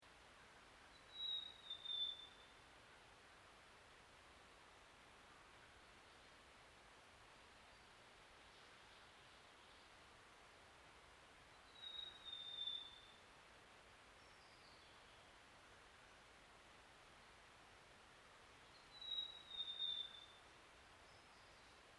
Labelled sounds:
Swynnerton's Robin (Swynnertonia swynnertoni)
- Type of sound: song
- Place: Ndundulu, Udzungwa Mts, Iringa Region, Tanzania
- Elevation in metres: 1530
- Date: 1991-07-31 07:20
- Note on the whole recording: Typical song - weak and difficult to hear over 'great' distance